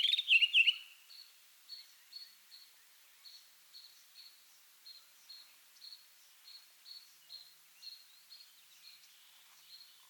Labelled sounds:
Townsend's Solitaire (Myadestes townsendi)
- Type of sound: song